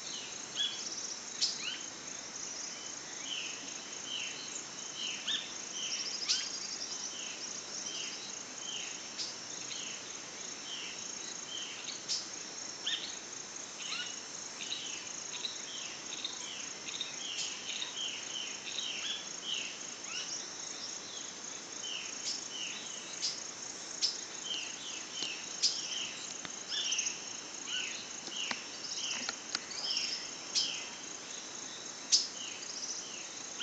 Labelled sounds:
Plain-crowned Spinetail (Synallaxis gujanensis)
- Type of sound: song